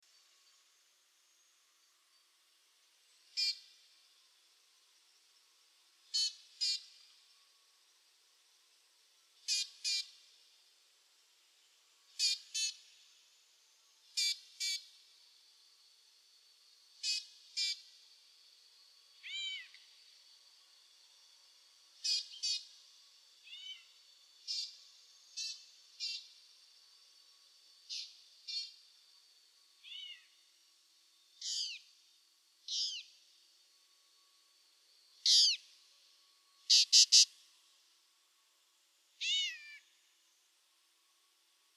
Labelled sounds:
Black Drongo (Dicrurus macrocercus)
- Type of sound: alarm call, call
- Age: adult
- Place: 碧海金沙, Fengxian, Shanghai, Shanghai, China
- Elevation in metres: 0
- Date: 2018-07-14 15:00
- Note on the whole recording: 似猫叫的警戒鸣叫